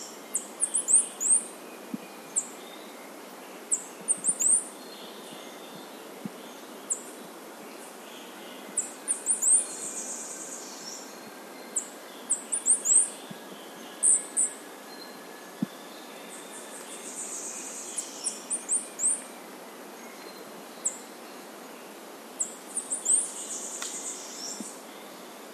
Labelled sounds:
Brown Tanager (Orchesticus abeillei)
- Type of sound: song